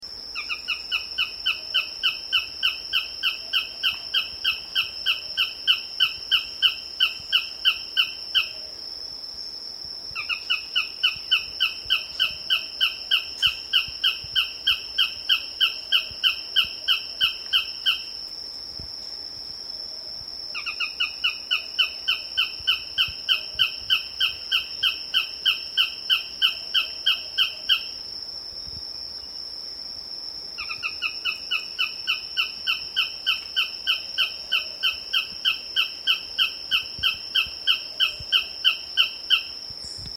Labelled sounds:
Choco Tapaculo (Scytalopus chocoensis)
- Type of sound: call
- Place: cloud forest at Pirre Camp, Cerro Pirre, Darien, Panama
- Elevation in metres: 1300
- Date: 2009-06-26 6:30